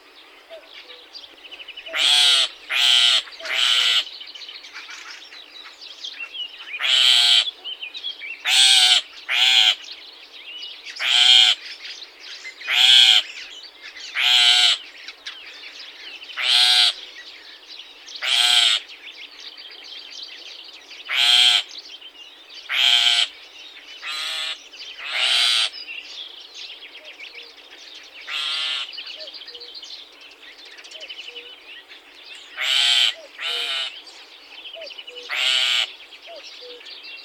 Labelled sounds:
Great Grey Shrike (Lanius excubitor)